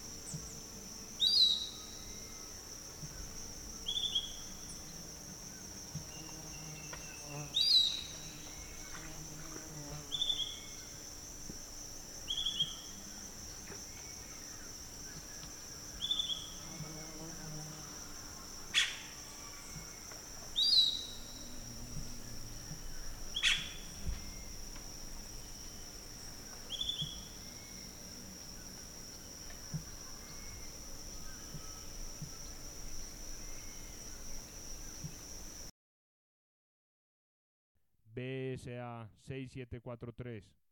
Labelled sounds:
Piratic Flycatcher (Legatus leucophaius)